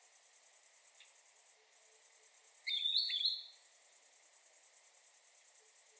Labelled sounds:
Green Sandpiper (Tringa ochropus)
- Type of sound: nocturnal flight call
- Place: Coulaines, Sarthe, Pays de la Loire, France
- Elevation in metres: 50
- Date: 2020-08-16 01:00